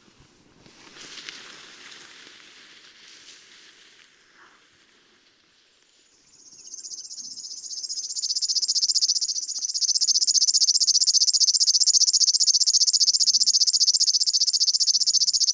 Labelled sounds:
River Warbler (Locustella fluviatilis)
- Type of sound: song